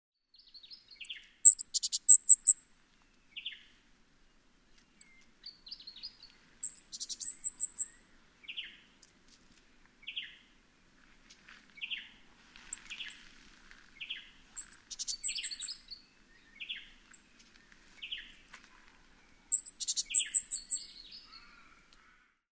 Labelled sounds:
Tasmanian Scrubwren (Sericornis humilis)
- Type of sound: call
- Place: McPhersons Road, Adventure Bay, Tasmania, Australia
- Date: 2023-10-30 15:00